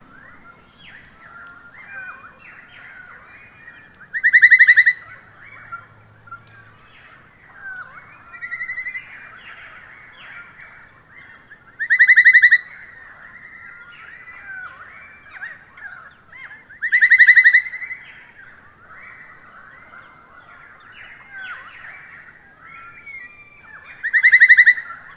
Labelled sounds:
Pied Currawong (Strepera graculina)
- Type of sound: call
- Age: adult
- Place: Armidale, Armidale Regional Council, New South Wales, Australia
- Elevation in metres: 1000
- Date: 2023-03-23 15:00
- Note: This call is heard throughout the year in Armidale, but I have not heard it in any other locations. It is heard particularly in autumn and winter and from flocking birds. Also recorded from the Armidale area in XC235271, which was originally a mystery recording